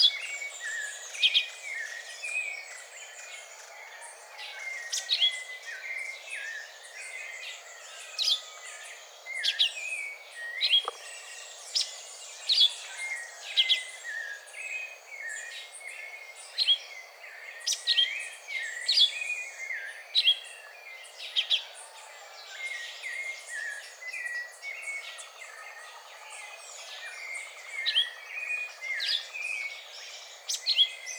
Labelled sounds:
Lemon-rumped Tanager (Ramphocelus icteronotus)
- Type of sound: dawn song
- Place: Mindo, Pichincha, Ecuador
- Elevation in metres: 1200
- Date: 2023-01-06 06:00